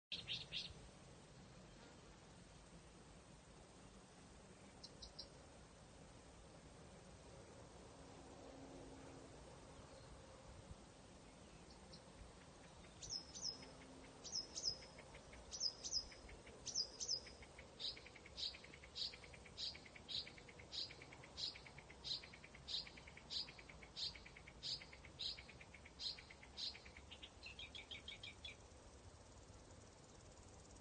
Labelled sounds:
Blyth's Reed Warbler (Acrocephalus dumetorum)
- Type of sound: song
- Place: Strängnäs Municipality, Södermanlands län, Sweden
- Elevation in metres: 10
- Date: 2018-07-03 10:00